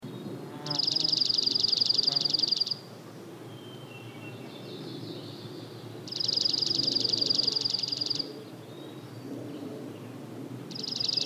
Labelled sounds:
Dark-eyed Junco (Junco hyemalis)
- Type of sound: song
- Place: Stoner Mesa, San Juan NF, Dolores County, Colorado, United States
- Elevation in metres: 3100
- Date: 2014-06-29 10:44
- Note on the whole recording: Ringing natural song from a Gray-headed form, given in spruce/fir forest near campsite. Noise below 100Hz filtered. Some jet airplane noise